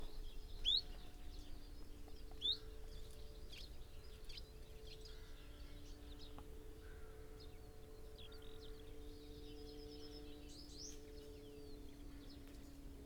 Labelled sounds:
Common Chiffchaff (Phylloscopus collybita)
- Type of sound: call
- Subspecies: collybita
- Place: Ryedale District (near West Lutton), North Yorkshire, England, United Kingdom
- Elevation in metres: 100
- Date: 2021-07-17 07:13